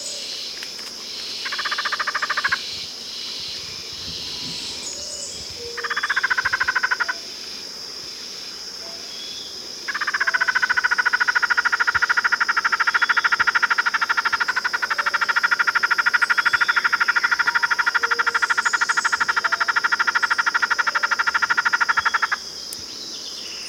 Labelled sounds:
Dusky Spinetail (Synallaxis moesta)
- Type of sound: song